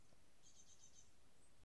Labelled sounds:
Great Tit (Parus major)
- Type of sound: song
- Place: Verrone, Biella, Piedmont, Italy
- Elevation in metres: 260
- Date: 2014-05-16 08:00